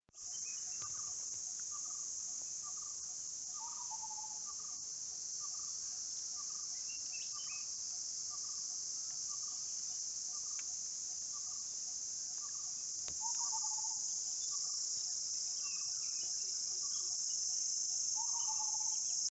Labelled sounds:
Indian Scimitar Babbler (Pomatorhinus horsfieldii)
- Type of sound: call, song
- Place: Neturlim VP (near Neturlim), Uttara Kannada, Goa, India
- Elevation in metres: 480
- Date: 2016-05-01 06:38